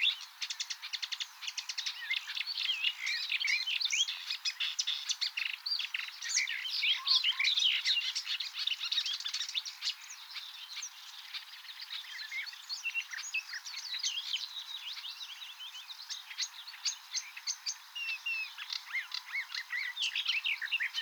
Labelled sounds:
Marsh Warbler (Acrocephalus palustris)
- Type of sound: song